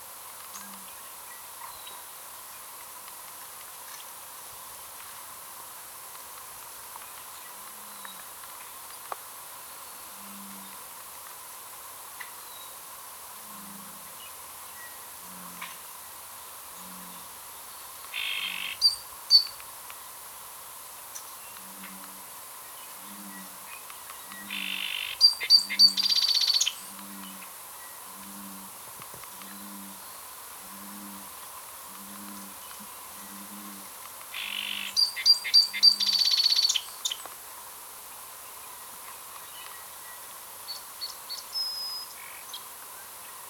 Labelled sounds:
Song Sparrow (Melospiza melodia)
- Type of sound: song